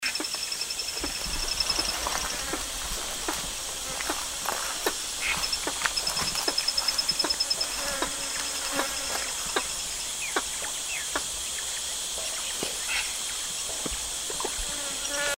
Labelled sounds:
Allen's Gallinule (Porphyrio alleni)
- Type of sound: call
- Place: Ankarafantsika National Park, Mahajanga Province, Madagascar
- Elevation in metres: 180
- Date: 2013-12-03 16:30